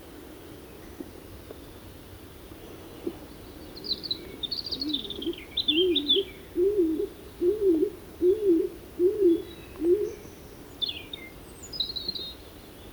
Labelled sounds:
Stock Dove (Columba oenas)
- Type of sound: song
- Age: adult
- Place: Vierhouterbosch, Netherlands
- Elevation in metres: 70
- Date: 2020-05-05 08:07